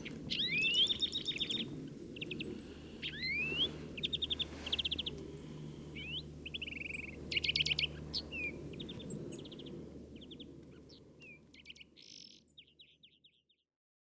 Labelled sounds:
European Greenfinch (Chloris chloris)
- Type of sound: song